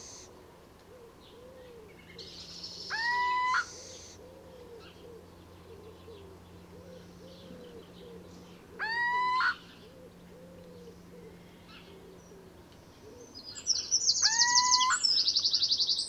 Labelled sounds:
Little Owl (Athene noctua)